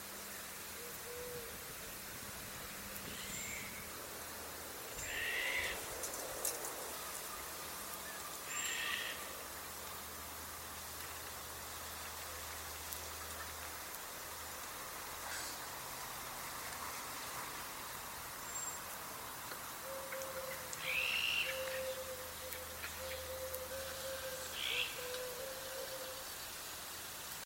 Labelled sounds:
Iberian Magpie (Cyanopica cooki)
- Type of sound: song